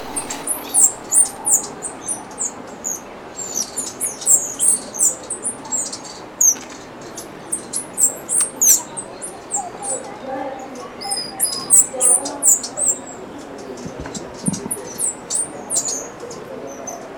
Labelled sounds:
Golden-winged Sparrow (Arremon schlegeli)
- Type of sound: call
- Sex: female, male
- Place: near La Minca below RNA El Dorado, Sierra de Santa Marta, Magdalena, Colombia
- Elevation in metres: 800
- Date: 2016-04-03 07:00